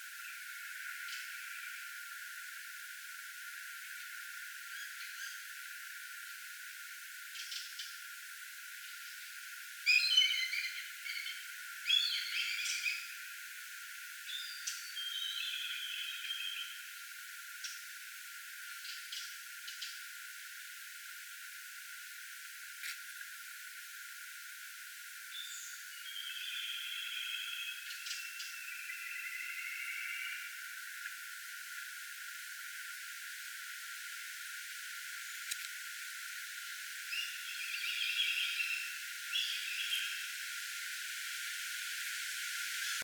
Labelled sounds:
Black Kite (Milvus migrans)
- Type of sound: call